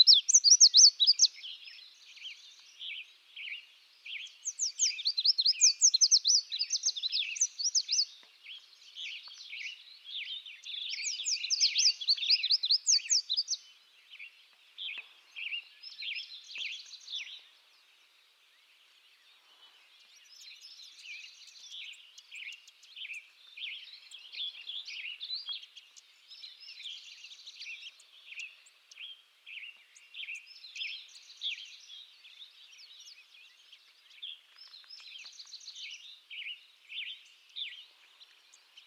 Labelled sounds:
Red-faced Warbler (Cardellina rubrifrons)